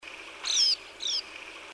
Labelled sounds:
Sand Martin (Riparia riparia)
- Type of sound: alarm call
- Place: Bensalem Township (near Delanco), Burlington County, New Jersey, United States
- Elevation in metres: 0
- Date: 2012-05-23 10:30